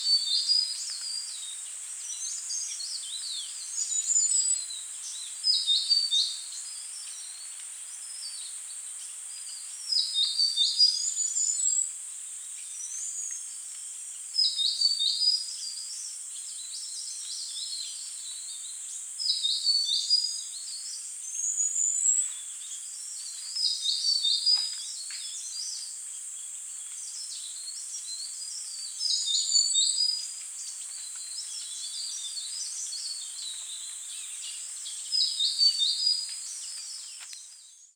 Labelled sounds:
Grey-headed Canary-flycatcher (Culicicapa ceylonensis)
- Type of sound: song
- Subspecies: antioxantha
- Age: adult
- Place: Silahi Sabungan, Kabupaten Dairi, Sumatera Utara, Indonesia
- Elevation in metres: 1700
- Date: 2019-09-15 07:30